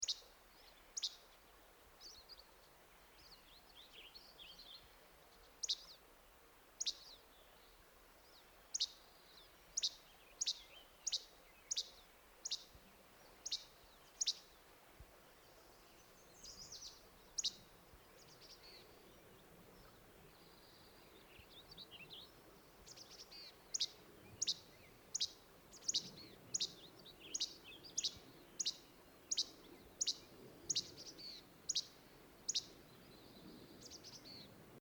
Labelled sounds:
Least Flycatcher (Empidonax minimus)
- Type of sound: song
- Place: United States Mt. Haggin WMA - German Gulch access, Silver Bow County, Montana, United States
- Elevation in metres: 1700
- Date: 2013-06-07 09:50